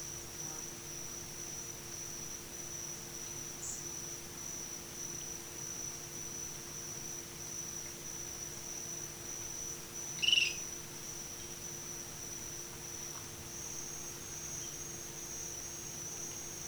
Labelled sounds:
Cinnamon-breasted Tody-Tyrant (Hemitriccus cinnamomeipectus)
- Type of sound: song